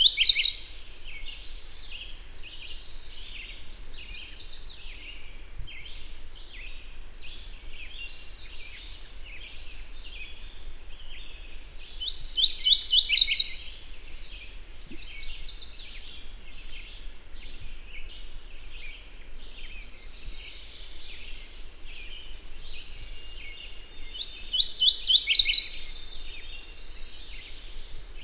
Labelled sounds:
Mourning Warbler (Geothlypis philadelphia)
- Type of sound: song